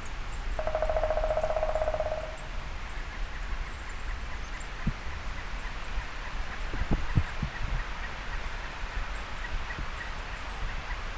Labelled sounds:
Pileated Woodpecker (Dryocopus pileatus)